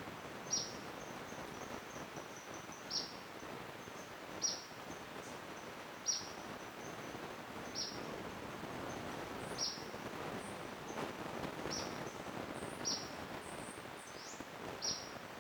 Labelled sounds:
Ornate Flycatcher (Myiotriccus ornatus)
- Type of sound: call